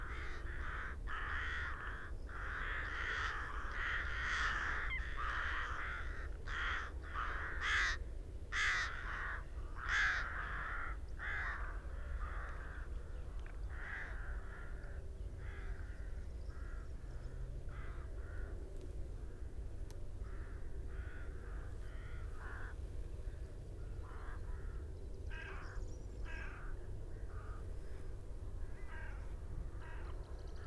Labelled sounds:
Rook (Corvus frugilegus)
- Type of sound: flight call
- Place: Ryedale (near West Lutton), North Yorkshire, England, United Kingdom
- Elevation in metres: 100
- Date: 2015-02-09 08:54